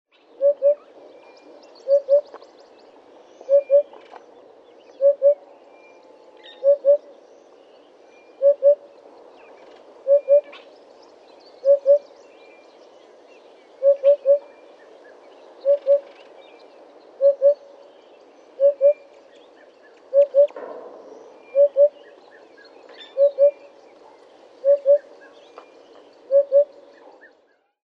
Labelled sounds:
African Hoopoe (Upupa africana)
- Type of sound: song
- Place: Ladysmith area, Kwazulu-Natal, South Africa
- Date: 2014-10-27 10:00